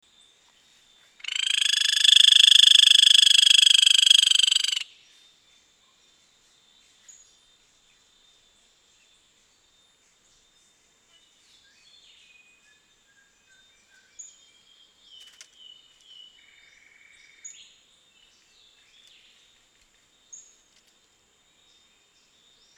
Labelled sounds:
Grey-crowned Woodpecker (Colaptes auricularis)
- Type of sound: call
- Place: Sierra Madre del Sur, Oaxaca, Mexico
- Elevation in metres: 2000
- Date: 2013-04-07 10:30
- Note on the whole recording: rattle call in response to playback from a male bird perched high in cloudforest mixed with pines. Location is approximate